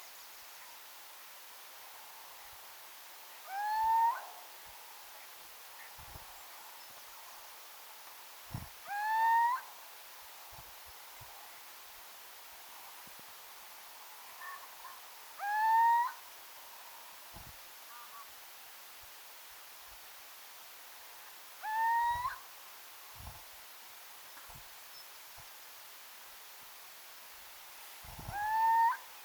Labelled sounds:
Little Owl (Athene noctua)
- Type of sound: call
- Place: Baston & Langtoft Pits, Lincolnshire, England, United Kingdom
- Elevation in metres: 10
- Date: 2021-02-28 17:49